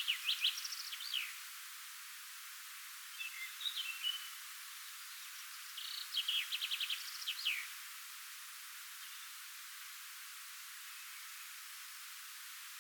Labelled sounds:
Common Chaffinch (Fringilla coelebs)
- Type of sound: song